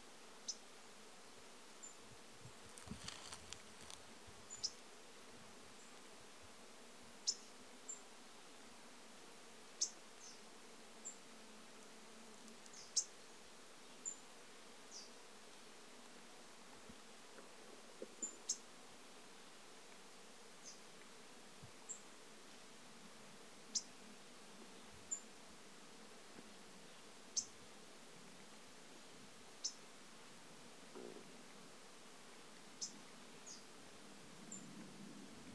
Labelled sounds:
Lucy's Warbler (Leiothlypis luciae)
- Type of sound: call